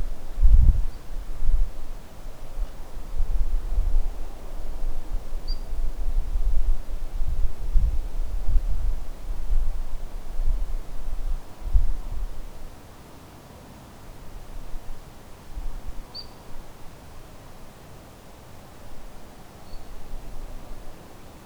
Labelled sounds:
Eurasian Coot (Fulica atra)
- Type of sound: nocturnal flight call
- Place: Drachten, Smallingerland, Friesland, Netherlands
- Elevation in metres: 0
- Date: 2024-02-27 00:00